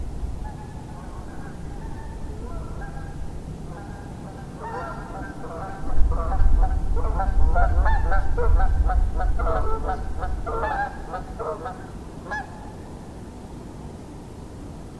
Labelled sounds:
Canada Goose (Branta canadensis)
- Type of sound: call, flight call
- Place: Roosendaal, Roosendaal, Noord-Brabant, Netherlands
- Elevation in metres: 10
- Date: 2021-05-29 23:46